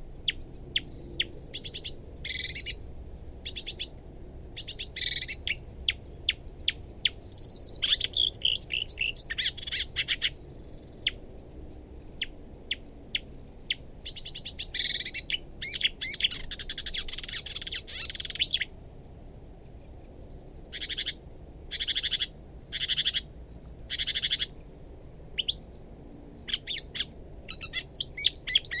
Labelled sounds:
Marsh Warbler (Acrocephalus palustris)
- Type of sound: song